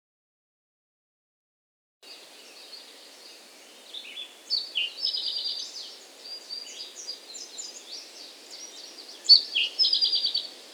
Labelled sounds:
Eastern Towhee (Pipilo erythrophthalmus)
- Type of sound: song
- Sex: male
- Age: adult
- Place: Sherman, Chautauqua County, New York, United States
- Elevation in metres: 550
- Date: 2002-06-16 07:30
- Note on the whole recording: Old Successional Field. Light Noise Reduction Used, Normalized to -3Db, High pass Filter used @ 250 hZ. Background Species: Indigo Bunting